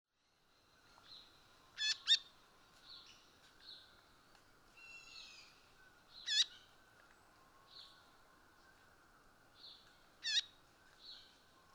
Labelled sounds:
Black Bulbul (Hypsipetes leucocephalus)